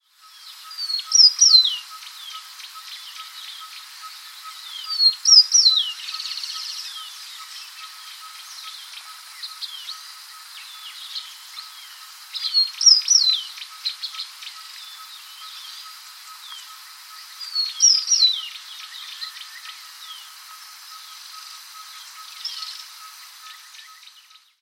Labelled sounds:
Mountain Wagtail (Motacilla clara)
- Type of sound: song
- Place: Southwell, near Grahamstown, Western District, Eastern Cape, South Africa
- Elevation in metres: 220
- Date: 2016-12-21 08:04